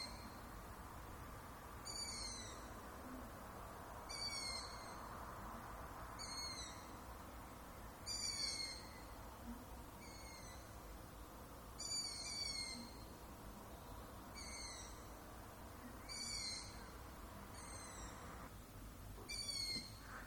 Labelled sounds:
Long-eared Owl (Asio otus)
- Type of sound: begging call